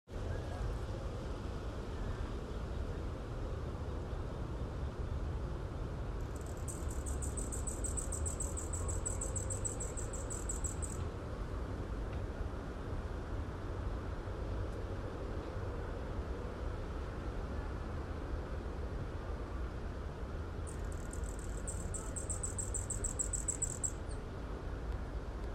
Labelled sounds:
Gilded Sapphire (Hylocharis chrysura)
- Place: Buenos Aires, Comuna 15, Buenos Aires, Argentina
- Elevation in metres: 20
- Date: 2023-10-04 15:36